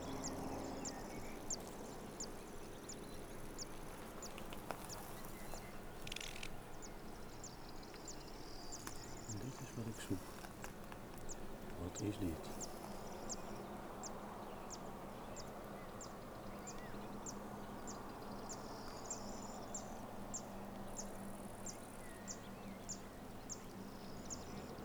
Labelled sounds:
Apulian Stone Grasshopper (Prionotropis appula)
- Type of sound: calling song
- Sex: male
- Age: adult
- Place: Basilicata, Lago di Acerenza, Italy
- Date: 2010-06-12 11:57
- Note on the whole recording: Calling song?, 25°C